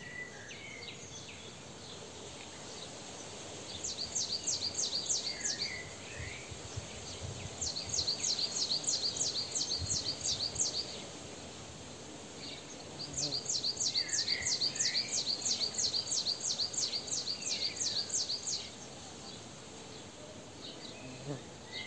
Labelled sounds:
Coal Tit (Periparus ater)
- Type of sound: song